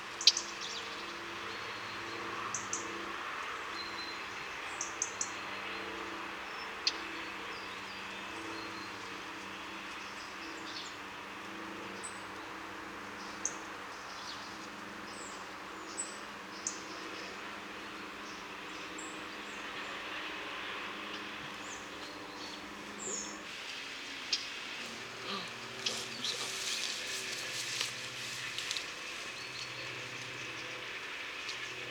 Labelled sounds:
Radde's Warbler (Phylloscopus schwarzi)
- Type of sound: call